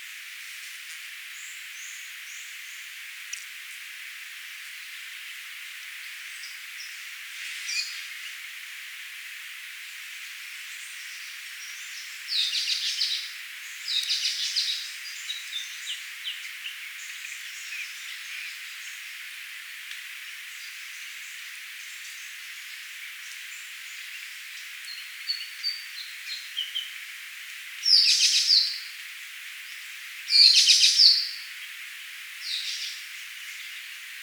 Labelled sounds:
Common Square-tailed Drongo (Dicrurus ludwigii)
- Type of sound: call